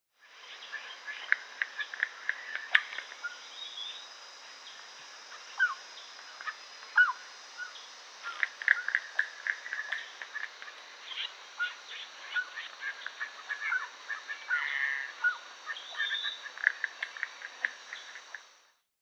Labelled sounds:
Chestnut Wattle-eye (Platysteira castanea)
- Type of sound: call
- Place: Mad Man's crossing, Jimbe drainage, North-western province, Zambia
- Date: 2019-09-22 12:30
- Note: Calls and wing snapping